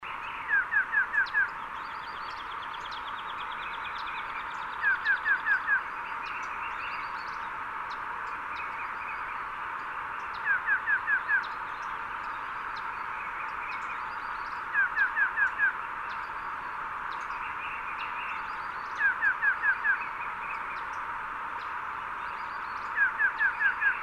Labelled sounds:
Variable Antshrike (Thamnophilus caerulescens)
- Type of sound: song
- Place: Rio Carreiro, Serafina Corrêa, Rio Grande do Sul, Brazil
- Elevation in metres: 450
- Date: 2009-09-16
- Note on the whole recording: near water